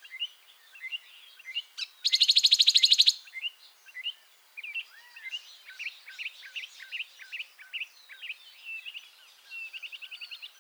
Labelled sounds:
Canyon Towhee (Melozone fusca)
- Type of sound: song